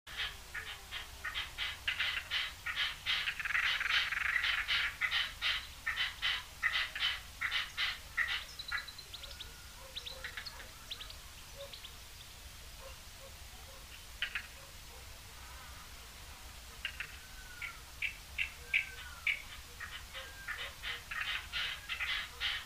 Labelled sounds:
European Roller (Coracias garrulus)
- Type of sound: call
- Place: la lantejuela, sevilla, andalucía, Spain
- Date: 2016-04-07